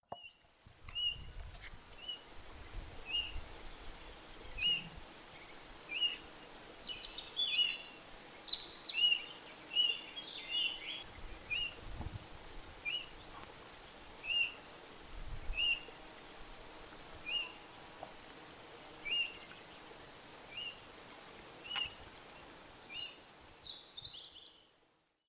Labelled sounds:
Eurasian Bullfinch (Pyrrhula pyrrhula)
- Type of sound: call
- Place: Macchia da Sole, TE, Italy
- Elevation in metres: 850
- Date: 2019-04-21 10:30